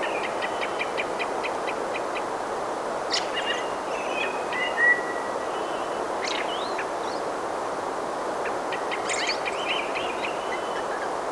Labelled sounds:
Dusky Thrush (Turdus eunomus)
- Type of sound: song